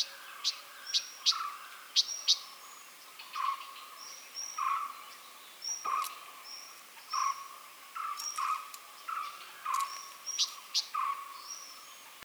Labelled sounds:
Plain Prinia (Prinia inornata)
- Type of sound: call